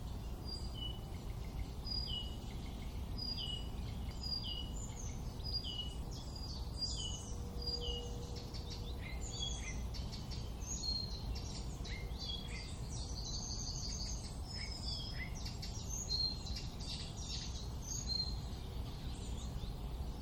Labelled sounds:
Blyth's Reed Warbler (Acrocephalus dumetorum)
- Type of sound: imitation, song
- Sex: male
- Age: adult
- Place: Region Hannover (near Langenhagen), Niedersachsen, Germany
- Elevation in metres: 50
- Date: 2021-06-24 05:29
- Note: Tascam DR-05X – recording not modified. Recorded in ground herbal layer. Bird was mainly singing from the top of a mugwort (Artemisia vulgaris – „Beifuß“ in German) plant